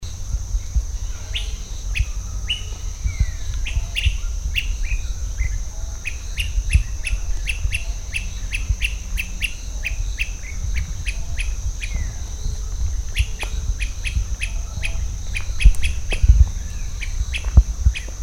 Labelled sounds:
Brown-crested Flycatcher (Myiarchus tyrannulus)
- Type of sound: call
- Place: OTS station, Palo Verde National Park, Guanacaste Costa Rica, Costa Rica
- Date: 2009-05-16 5:39